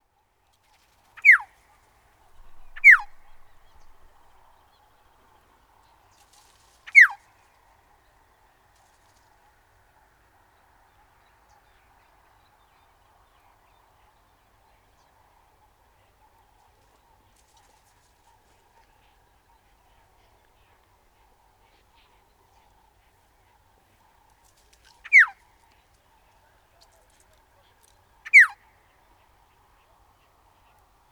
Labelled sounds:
Black-headed Oriole (Oriolus larvatus)
- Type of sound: call
- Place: Marondera, Mashonaland East Province, Zimbabwe
- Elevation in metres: 1500
- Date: 1995-04-16 07:30